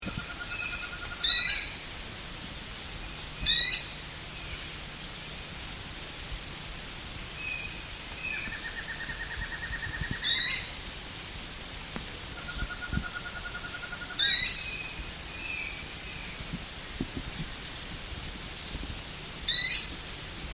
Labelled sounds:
Brownish Twistwing (Cnipodectes subbrunneus)
- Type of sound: call
- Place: Pipeline Road, Colon, Panama
- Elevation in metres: 100
- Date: 2006-09-24 09:00
- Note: Alternate call, more squeaky than other recordings I've found, but no doubt as I had a visual on this calling bird